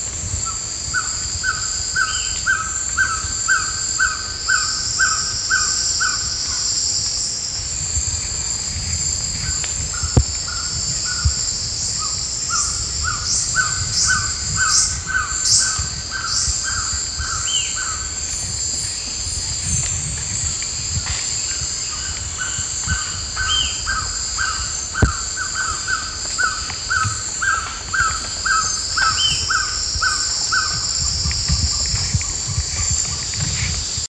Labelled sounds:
Amazonian Trogon (Trogon ramonianus)